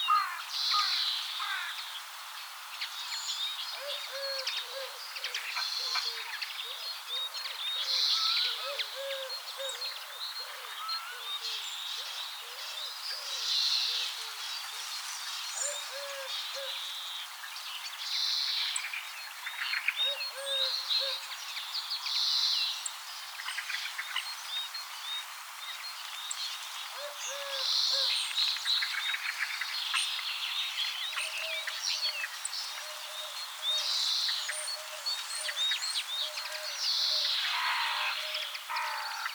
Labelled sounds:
European Greenfinch (Chloris chloris)
- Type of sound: call
- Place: Gedser, Danmarksgade, Denmark
- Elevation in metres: 8
- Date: 2017-04-16 06:36